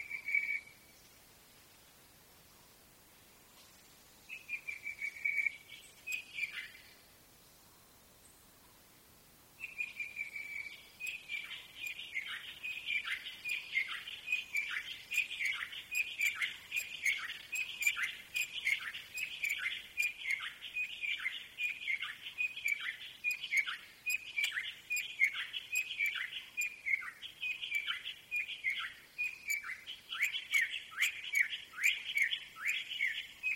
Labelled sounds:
Rusty-breasted Wren-Babbler (Gypsophila rufipectus)